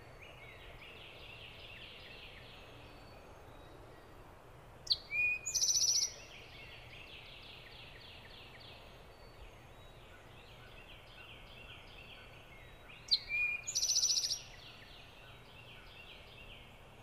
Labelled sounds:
Eastern Towhee (Pipilo erythrophthalmus)